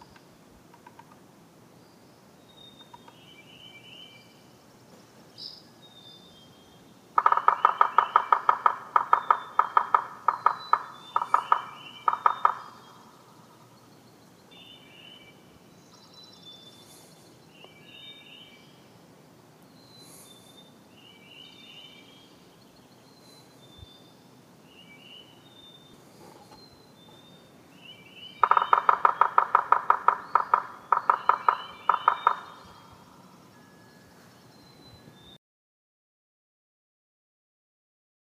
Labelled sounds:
Yellow-bellied Sapsucker (Sphyrapicus varius)
- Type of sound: drumming